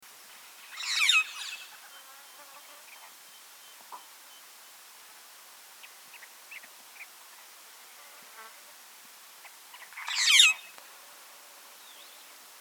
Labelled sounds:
White-headed Buffalo Weaver (Dinemellia dinemelli)
- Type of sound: call
- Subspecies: boehmi
- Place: Tarangire National Park, Tanzania
- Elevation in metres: 1200
- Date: 2017-10-30 08:08